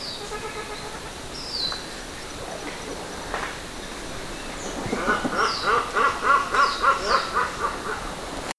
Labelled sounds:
Silvery-cheeked Hornbill (Bycanistes brevis)
- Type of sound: call, song
- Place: KimbozaForestReserve_ArtificalPoint_visit_covered_entire_forest_(222-403m)_Tanzania, Tanzania
- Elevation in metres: 340
- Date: 2021-08-06 09:09